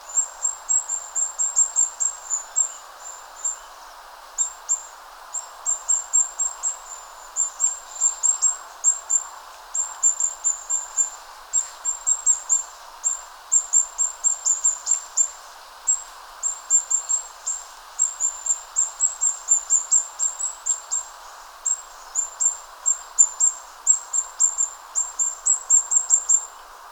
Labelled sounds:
Goldcrest (Regulus regulus)
- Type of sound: call
- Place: Notre-Dame-des-Landes, Loire-Atlantique, Pays de la Loire, France
- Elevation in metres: 60
- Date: 2016-11-03 09:00